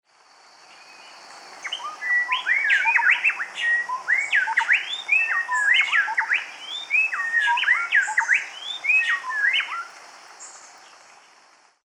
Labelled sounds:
Whiskered Wren (Pheugopedius mystacalis)
- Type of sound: duet
- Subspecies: mystacalis
- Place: El Oro: upper Buenaventura reserve, Ecuador
- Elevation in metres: 900
- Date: 1997-12-10